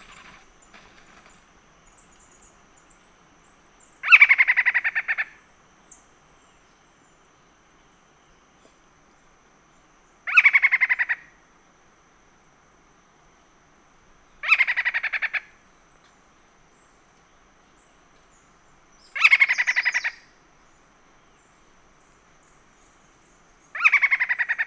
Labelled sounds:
Golden-headed Quetzal (Pharomachrus auriceps)
- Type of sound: call